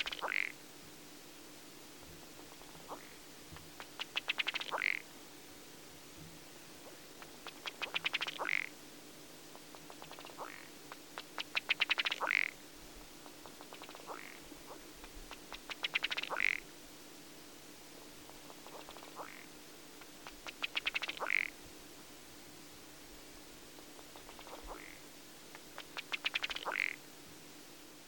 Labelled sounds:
Ruddy Duck (Oxyura jamaicensis)
- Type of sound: call